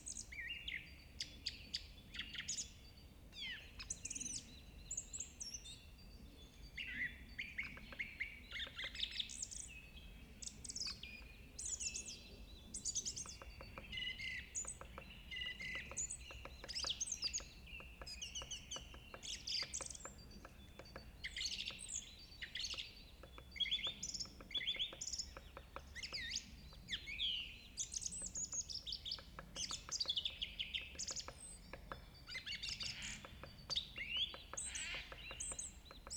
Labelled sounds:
Song Thrush (Turdus philomelos)
- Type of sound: song